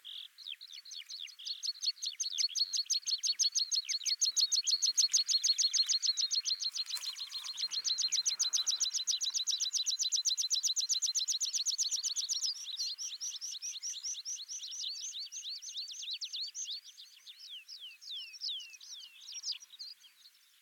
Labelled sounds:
Water Pipit (Anthus spinoletta)
- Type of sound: song
- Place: Śnieżnik (mountain peak), Kłodzko County, Lower Silesian Voivodeship, Poland
- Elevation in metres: 1400
- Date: 2023-06-05 06:50